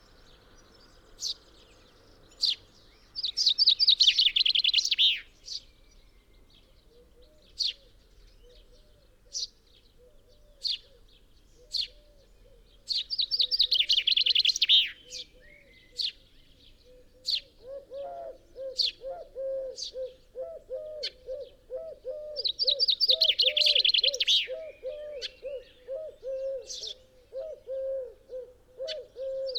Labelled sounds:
Common Chaffinch (Fringilla coelebs)
- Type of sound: song
- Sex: male
- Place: Ryedale District (near Helperthorpe), North Yorkshire, England, United Kingdom
- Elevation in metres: 80
- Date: 2014-06-09 05:17